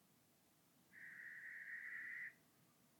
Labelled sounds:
Western Barn Owl (Tyto alba)
- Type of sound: nocturnal flight call
- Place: Oedelem, West-Vlaanderen, Vlaams Gewest, Belgium
- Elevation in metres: 10
- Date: 2022-10-27 22:30